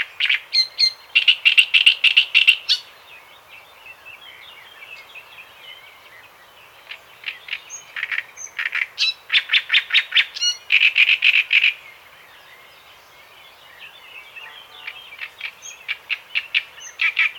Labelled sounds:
Great Reed Warbler (Acrocephalus arundinaceus)
- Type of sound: song